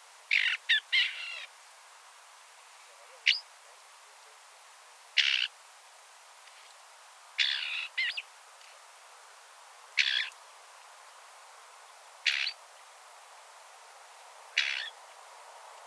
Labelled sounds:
Eurasian Reed Warbler (Acrocephalus scirpaceus)
- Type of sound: call